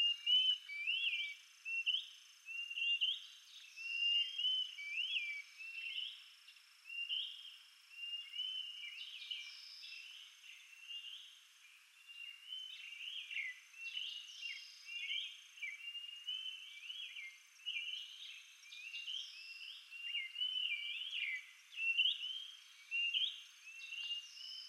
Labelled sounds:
Greater Pewee (Contopus pertinax)
- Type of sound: dawn song